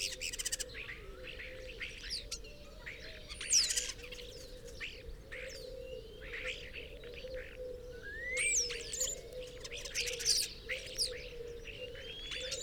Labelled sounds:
Common Starling (Sturnus vulgaris)